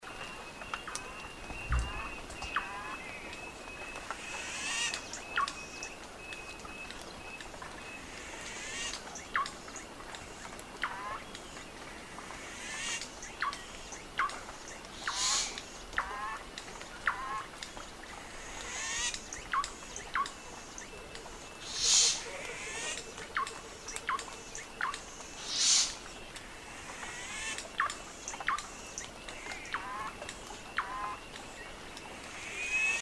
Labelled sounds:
Rufous-naped Bellbird (Aleadryas rufinucha)
- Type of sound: call
- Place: Kumul Lodge, Enga province, Papua New Guinea
- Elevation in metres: 2700
- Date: 2009-08-08
- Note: bird not seen - 90% sure of ID but could be Regent Whistler